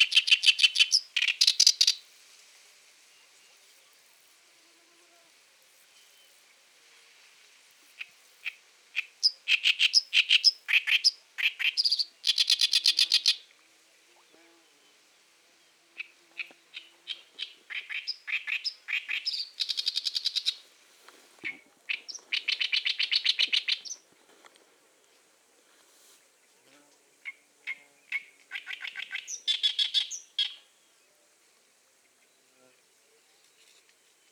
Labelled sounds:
Oriental Reed Warbler (Acrocephalus orientalis)
- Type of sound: song